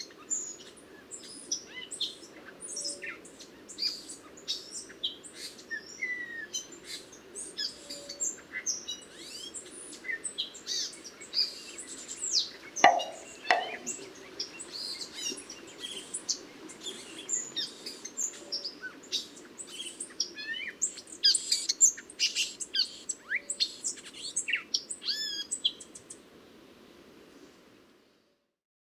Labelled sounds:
Violaceous Euphonia (Euphonia violacea)
- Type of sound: song